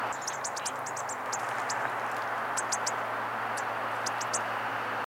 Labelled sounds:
American Bushtit (Psaltriparus minimus)
- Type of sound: call
- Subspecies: plumbeus
- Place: Lafayette, Boulder County, Colorado, United States
- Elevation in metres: 1600
- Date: 2021-01-29 08:38
- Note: Calls from a close-up flock of American Bushtits working the planted piñon pines near Walmart. Spectrographic traces clear, but heavy road noise